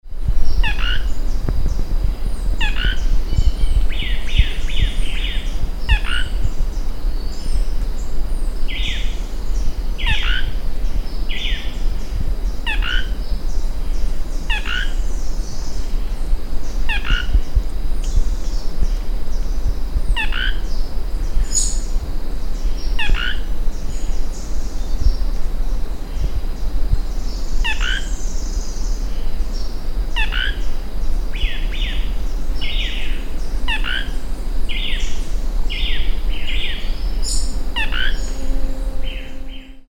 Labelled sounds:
Cerulean-capped Manakin (Lepidothrix coeruleocapilla)
- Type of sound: song
- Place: Cerro Saucipata, Cusco, Peru
- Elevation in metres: 1500
- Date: 2008-05-07 08:15